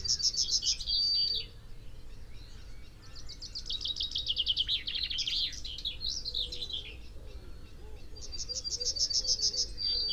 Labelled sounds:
Common Whitethroat (Curruca communis)
- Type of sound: song